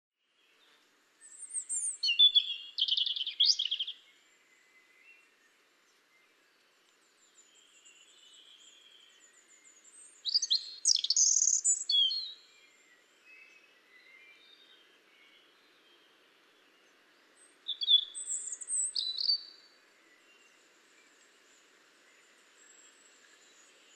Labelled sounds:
European Robin (Erithacus rubecula)
- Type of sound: song
- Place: Madeira, Madeira, Portugal
- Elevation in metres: 850
- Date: 2017-06-03 10:15